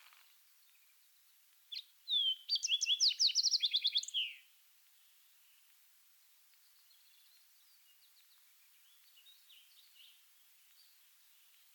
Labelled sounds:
Thick-billed Fox Sparrow (Passerella megarhyncha)
- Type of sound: song